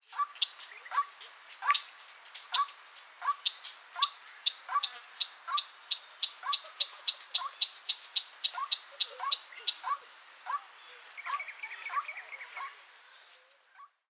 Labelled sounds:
Slaty-breasted Rail (Lewinia striata)
- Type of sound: call
- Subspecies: gularis
- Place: Bukit Gombak Park Community Garden (near Singapore), Singapore
- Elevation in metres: 40
- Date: 2022-08-06 18:00